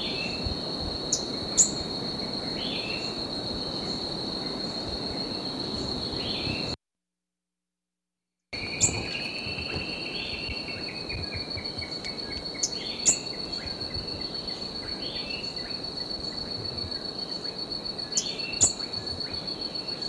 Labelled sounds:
Bronzy Inca (Coeligena coeligena)